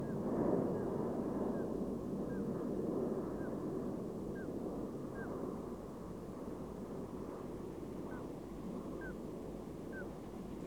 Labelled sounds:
Common Scoter (Melanitta nigra)
- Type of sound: nocturnal flight call
- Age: adult
- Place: Great Britain (near Appleton Thorn), Warrington, England, United Kingdom
- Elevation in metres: 70
- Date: 2021-04-17 23:30
- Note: No filtration used. Birds recorded flying over semi-rural land bordered by housing